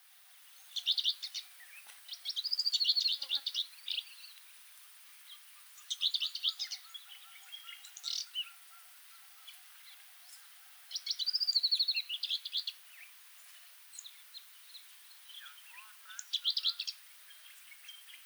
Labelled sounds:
Senegal Eremomela (Eremomela pusilla)
- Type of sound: call
- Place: Thiewoune, Kédougou, Senegal
- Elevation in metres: 380
- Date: 2018-02-28 18:00
- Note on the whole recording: Small group feeding with Northern Crombec, possibly also Senegal Batis audible in this cut